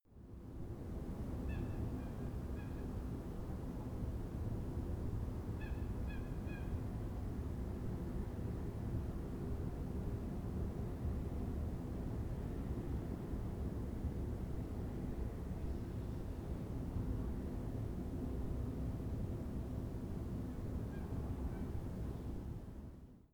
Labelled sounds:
Eurasian Coot (Fulica atra)
- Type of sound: flight call, nocturnal flight call
- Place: Tarnos, Landes, Nouvelle-Aquitaine, France
- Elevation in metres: 40
- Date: 2019-02-24 21:45